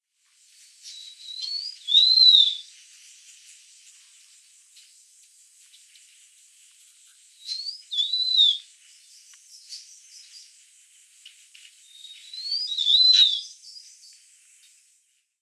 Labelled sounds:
Blue-winged Minla (Actinodura cyanouroptera)
- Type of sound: song
- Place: Doi Pha Hom Pok National Park (near Pong Nam Ron), Fang District, Chiang Mai, Thailand
- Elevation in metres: 1600
- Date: 2016-03-03 10:00